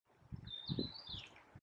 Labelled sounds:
Common Rosefinch (Carpodacus erythrinus)
- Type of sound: song
- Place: Hinterrhein, Hinterrhein, Graubünden, Switzerland
- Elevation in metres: 1600
- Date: 2017-05-28 12:00